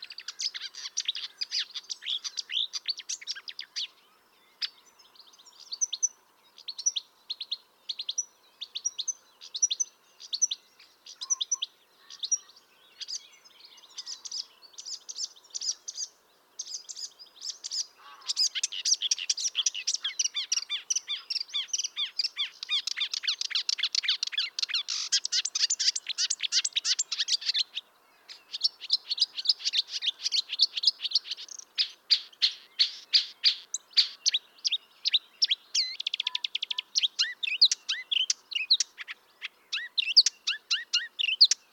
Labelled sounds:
Marsh Warbler (Acrocephalus palustris)
- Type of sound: song